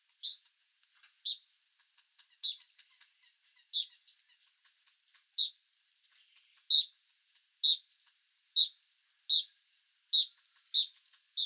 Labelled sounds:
Canyon Wren (Catherpes mexicanus)
- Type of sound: call